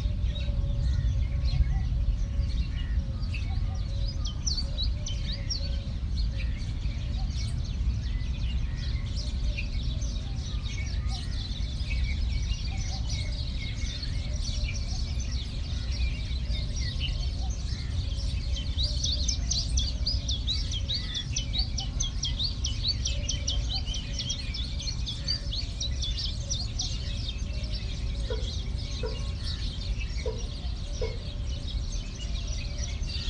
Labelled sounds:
Common Chiffchaff (Phylloscopus collybita)
- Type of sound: song